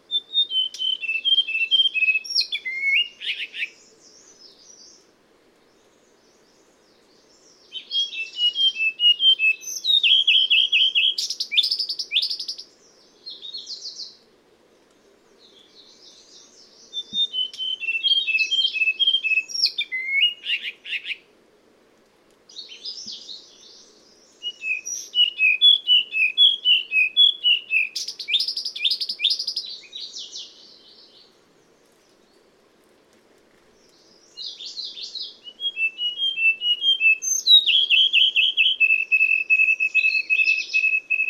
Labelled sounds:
Chinese Blue Flycatcher (Cyornis glaucicomans)
- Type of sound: song